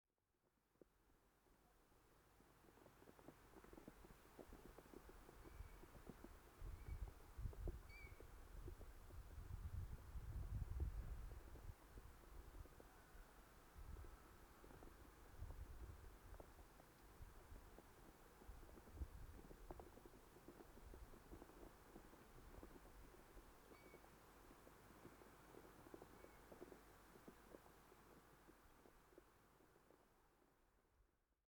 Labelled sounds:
European Golden Plover (Pluvialis apricaria)
- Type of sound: nocturnal flight call
- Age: adult
- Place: Rùm, Highland Council, Scotland, United Kingdom
- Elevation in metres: 10
- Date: 2022-03-13 05:46